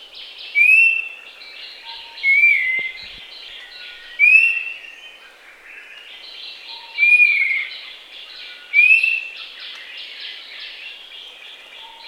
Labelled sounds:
White-chested Alethe (Chamaetylas fuelleborni)
- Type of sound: song